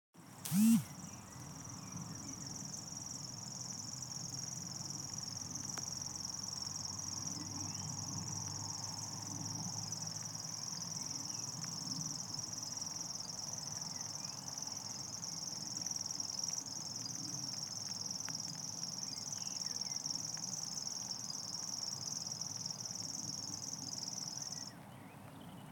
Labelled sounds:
Common Grasshopper Warbler (Locustella naevia)
- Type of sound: song
- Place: Château d'eau (near Balma), Haute-Garonne, Occitanie, France
- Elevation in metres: 190
- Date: 2024-05-01 09:25